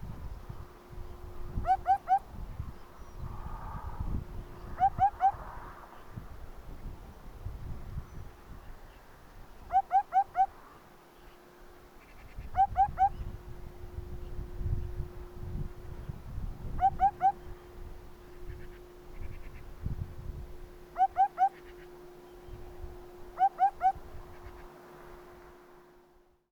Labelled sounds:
Eurasian Hoopoe (Upupa epops)
- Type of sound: call